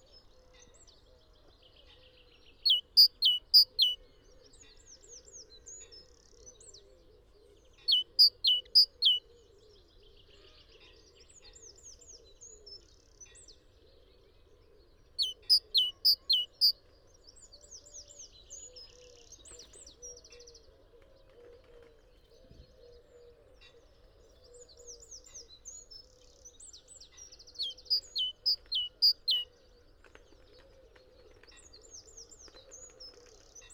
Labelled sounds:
Great Tit (Parus major)
- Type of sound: song